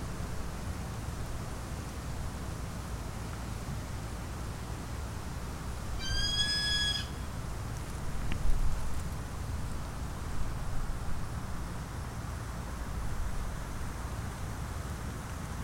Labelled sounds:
Buffy Fish Owl (Ketupa ketupu)
- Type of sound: call